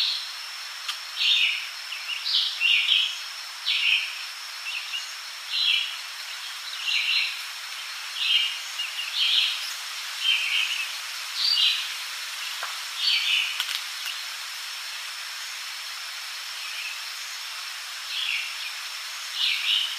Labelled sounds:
Red-eyed Vireo (Vireo olivaceus)
- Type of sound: song